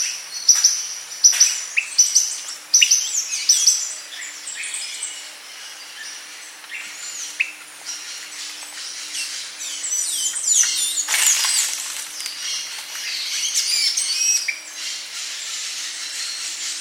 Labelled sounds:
Riverside Tyrant (Knipolegus orenocensis)